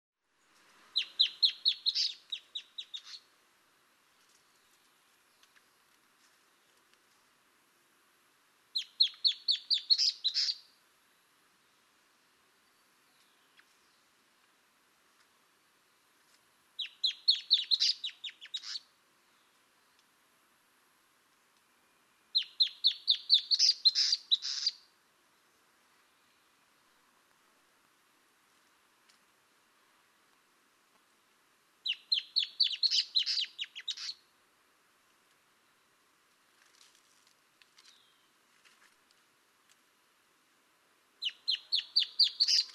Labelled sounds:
East Andean Antbird (Drymophila caudata)
- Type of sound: song
- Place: El Encanto Lodge, Palestina, Huila, Colombia
- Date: 2021-11-15 15:00